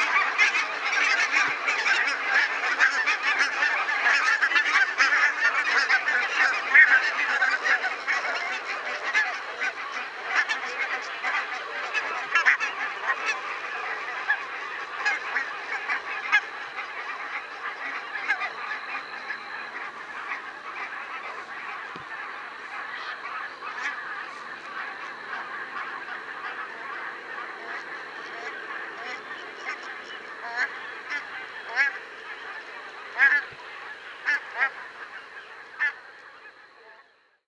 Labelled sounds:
Barnacle Goose (Branta leucopsis)
- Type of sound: flight call